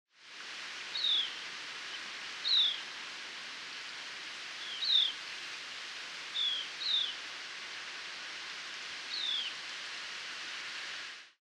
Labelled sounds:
Northern Yellow White-eye (Zosterops senegalensis)
- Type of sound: call
- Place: Kiang West, Lower River, Gambia
- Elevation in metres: 40
- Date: 2018-06-20 17:30